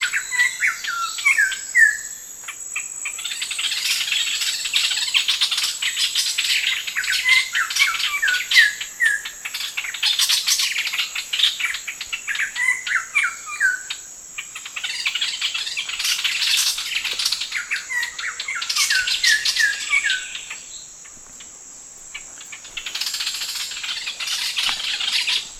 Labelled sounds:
Black-cheeked Ant Tanager (Habia atrimaxillaris)
- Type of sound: call, duet, song
- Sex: female, male
- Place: Dos Brazos, Puntarenas Province, Costa Rica
- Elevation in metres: 100
- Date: 2017-05-10 06:30
- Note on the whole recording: Vocalisations of a territorial pair given from the mid-story of mature forest